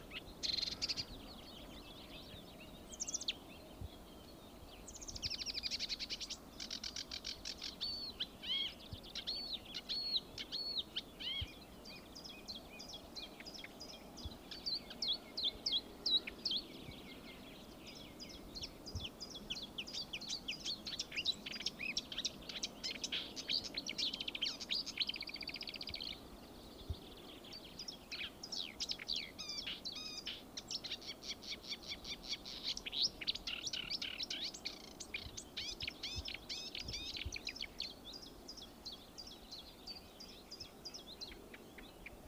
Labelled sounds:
Marsh Warbler (Acrocephalus palustris)
- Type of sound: song
- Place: Lexmond, Vijfheerenlanden, Zuid-Holland, Netherlands
- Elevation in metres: 0
- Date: 2020-05-21 07:12